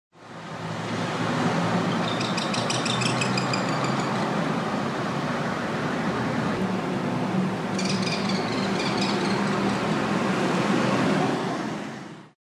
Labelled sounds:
American Barn Owl (Tyto furcata)
- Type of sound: flight call
- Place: Parque Jipiro, Ciudad de Loja, Loja, Ecuador
- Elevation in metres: 2100
- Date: 2015-05-14 21:30